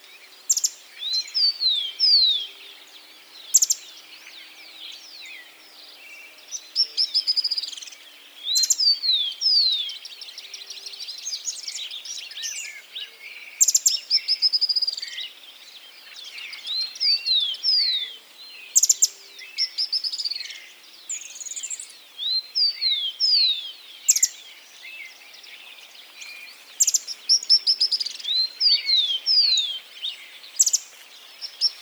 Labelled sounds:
White-bellied Tyrannulet (Serpophaga munda)
- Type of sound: song